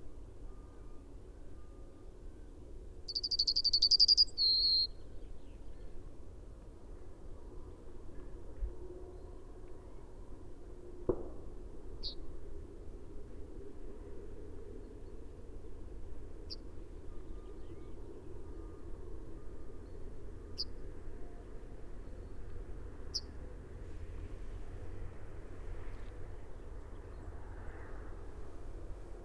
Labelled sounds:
Yellowhammer (Emberiza citrinella)